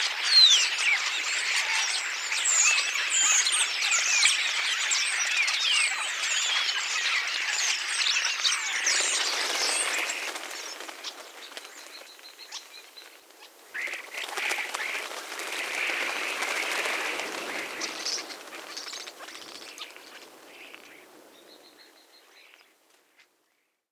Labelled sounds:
Common Starling (Sturnus vulgaris)
- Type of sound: calls in a group of 200